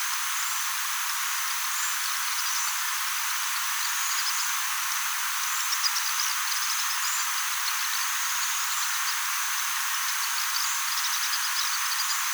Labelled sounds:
Scarce Swift (Schoutedenapus myoptilus)
- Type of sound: call
- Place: Ukami Forest, Udzungwa Mts, Iringa Region, Tanzania
- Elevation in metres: 1400
- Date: 2002-12-28
- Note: Filtering option 'high pass' used in Audacity